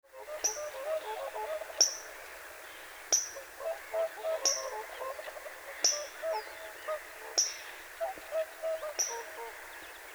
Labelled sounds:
Whooper Swan (Cygnus cygnus)
- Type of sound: song
- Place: Hornborgasjön, Västra Götaland, Sweden
- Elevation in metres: 120